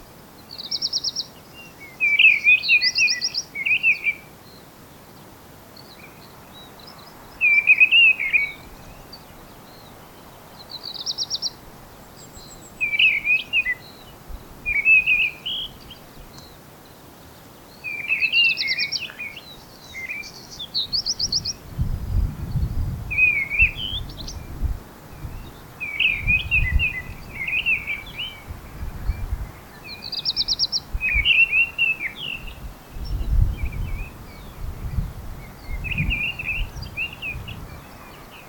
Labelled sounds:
Mistle Thrush (Turdus viscivorus)
- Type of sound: song
- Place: Metzeral, Haut-Rhin, Grand Est, France
- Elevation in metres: 1200
- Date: 2017-05-03 12:00